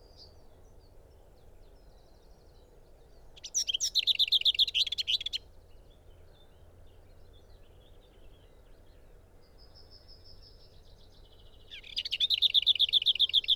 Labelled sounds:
Lesser Whitethroat (Curruca curruca)